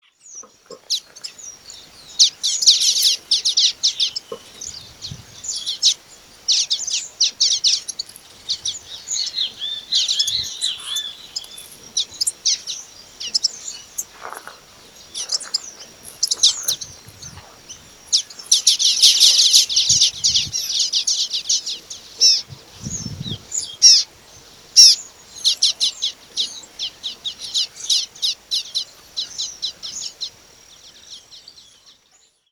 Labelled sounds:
Common Waxbill (Estrilda astrild)
- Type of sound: call, flight call
- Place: Pelotas, Rio Grande do Sul, Brazil
- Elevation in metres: 10
- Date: 2016-05-27 16:28